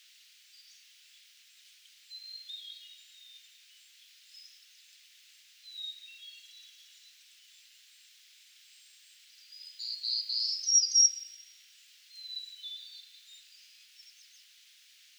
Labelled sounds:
Townsend's Warbler (Setophaga townsendi)
- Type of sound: song